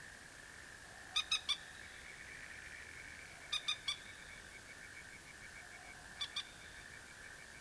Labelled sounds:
Common Moorhen (Gallinula chloropus)
- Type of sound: call, flight call
- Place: Valley of the Black Brook (near Beringen), Limburg, Vlaanderen, Belgium
- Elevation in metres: 50
- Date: 2019-05-27 23:32
- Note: Flyover bird heard during continuous recording sessions